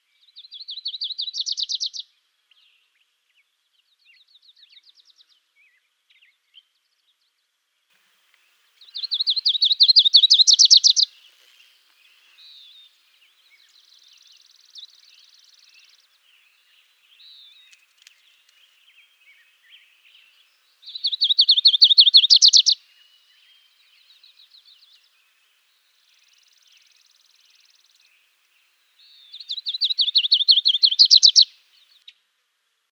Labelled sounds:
Grace's Warbler (Setophaga graciae)
- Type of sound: song